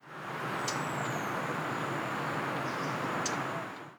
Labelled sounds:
Lesser Whitethroat (Curruca curruca)
- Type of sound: call
- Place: Minab, Hormozgan Province, Iran
- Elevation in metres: 40
- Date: 2019-12-04 07:20